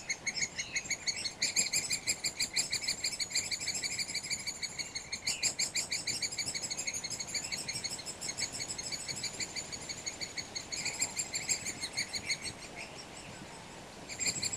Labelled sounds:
Great Spotted Woodpecker (Dendrocopos major)